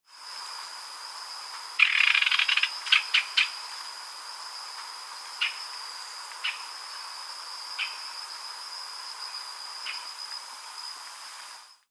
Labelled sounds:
Bay Wren (Cantorchilus nigricapillus)
- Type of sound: alarm call
- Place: Reserva Las Tangaras, Mindo, Pichincha, Ecuador
- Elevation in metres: 1400
- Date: 2013-12-10 16:00
- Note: Habitat: primary forest, secondary forest, riparian